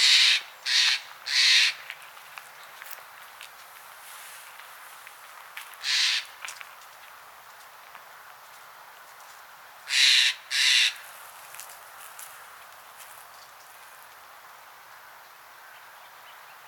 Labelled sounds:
Steller's Jay (Cyanocitta stelleri)
- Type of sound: call